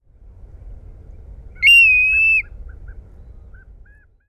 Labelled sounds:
Grey Plover (Pluvialis squatarola)
- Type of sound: call
- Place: Hyères, Var, Provence-Alpes-Côte d'Azur, France
- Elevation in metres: 0
- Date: 2020-05-20 09:39